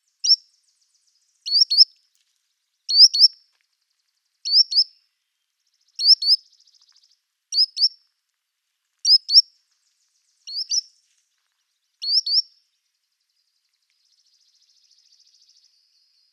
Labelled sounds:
Solitary Sandpiper (Tringa solitaria)
- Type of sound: call